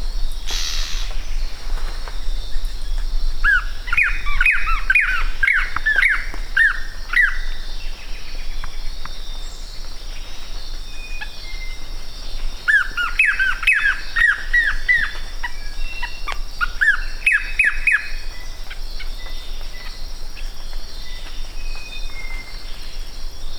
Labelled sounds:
Blackish Antbird (Cercomacroides nigrescens)